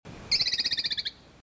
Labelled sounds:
Merida Tapaculo (Scytalopus meridanus)
- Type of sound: short burst
- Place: 10 km SE La Azulita, Merida, Venezuela
- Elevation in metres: 2300
- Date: 1985-02-18